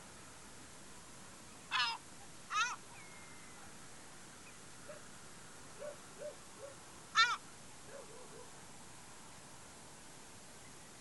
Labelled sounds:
Lesser Black-backed Gull (Larus fuscus)
- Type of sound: nocturnal flight call
- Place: Ballycotton, County Cork, Ireland
- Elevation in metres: 0
- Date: 2022-08-07 02:00